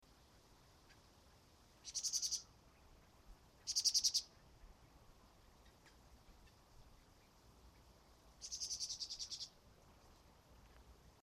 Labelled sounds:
Hoary-throated Barwing (Actinodura nipalensis)
- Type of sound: call, song
- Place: Maenam Wildlife Sanctuary, Sikkim, India
- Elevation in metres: 3000
- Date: 2016-01-07 16:30